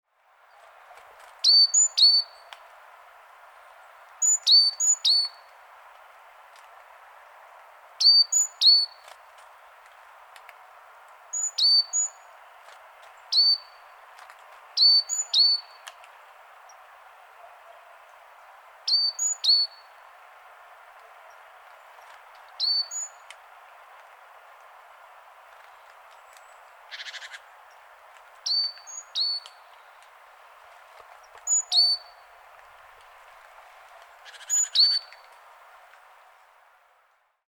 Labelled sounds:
Great Tit (Parus major)
- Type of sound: call
- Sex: female
- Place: Mława (near Mlawa), Mława County, Masovian Voivodeship, Poland
- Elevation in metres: 160
- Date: 2014-01-04 12:00
- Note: In mixed forest